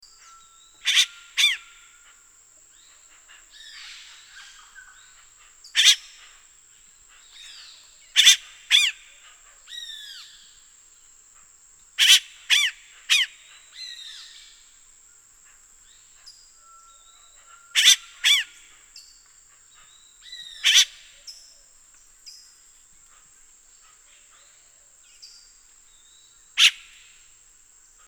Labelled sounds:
Yellow-rumped Cacique (Cacicus cela)
- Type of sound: call
- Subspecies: cela
- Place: Yasuní Research Station, Parque Nacional Yasuní, Orellana, Ecuador
- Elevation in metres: 250
- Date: 2011-01-07 16:00